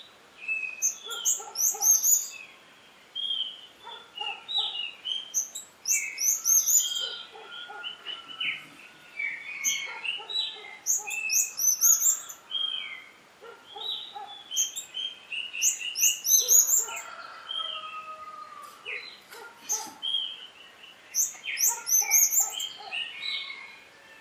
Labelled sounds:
Crowned Slaty Flycatcher (Griseotyrannus aurantioatrocristatus)
- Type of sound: song